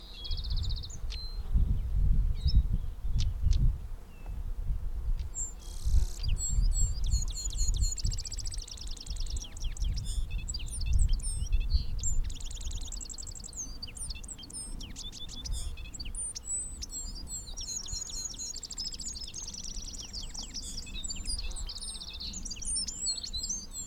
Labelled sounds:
Corsican Finch (Carduelis corsicana)
- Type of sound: song
- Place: Monte Limbara, Olbia Tempio, Sardinia, Italy
- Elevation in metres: 1100
- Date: 2011-05-14 8:00